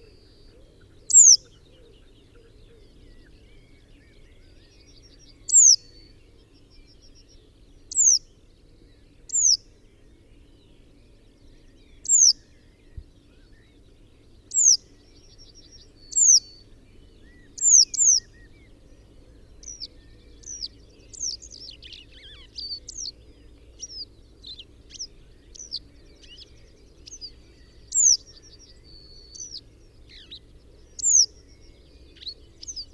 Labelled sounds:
Western Yellow Wagtail (Motacilla flava)